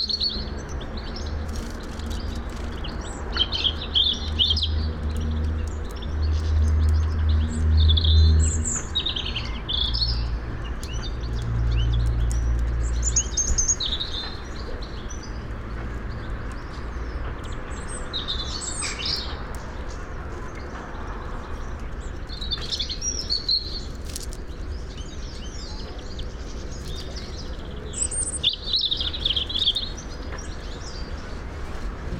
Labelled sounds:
European Robin (Erithacus rubecula)
- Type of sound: song